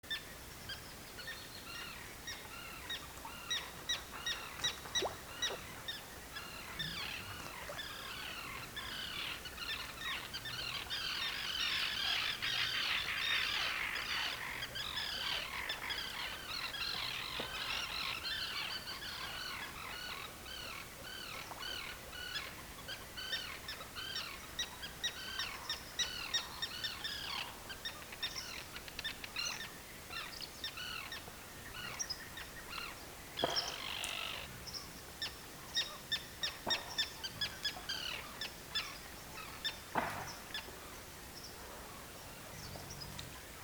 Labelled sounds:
Common Tern (Sterna hirundo)
- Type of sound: flight call
- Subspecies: hirundo
- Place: Vorotynsky District, Nizhny Novgorod Oblast, Russian Federation
- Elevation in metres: 60
- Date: 2018-05-12 08:30